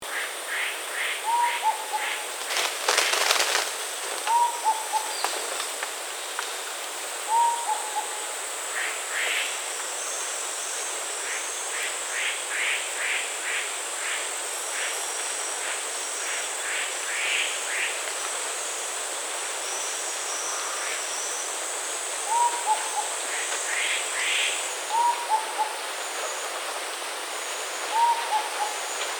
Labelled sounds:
Dusky Pigeon (Patagioenas goodsoni)
- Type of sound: song
- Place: Humedal del Yalare, Esmeraldas, Ecuador
- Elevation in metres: 30
- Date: 2008-01-18 12:30